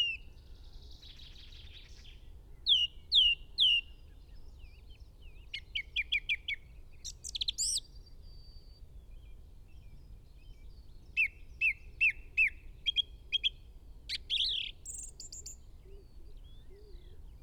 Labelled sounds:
Song Thrush (Turdus philomelos)
- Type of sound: song